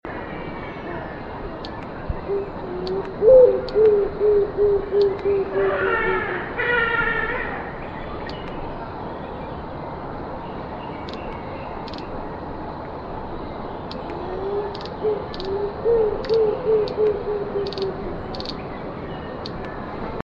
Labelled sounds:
Eastern Bronze-naped Pigeon (Columba delegorguei)
- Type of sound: call
- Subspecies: delegorguei
- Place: Dlinza Forest, Eshowe, South Africa
- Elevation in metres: 540
- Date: 2010-01-08 6:58